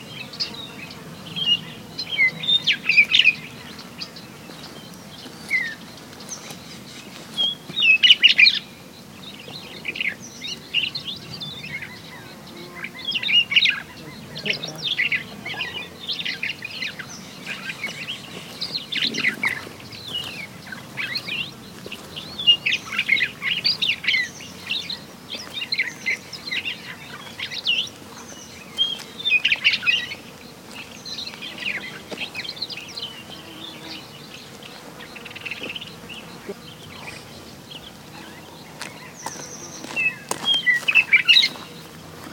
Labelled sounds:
Western Meadowlark (Sturnella neglecta)
- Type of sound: song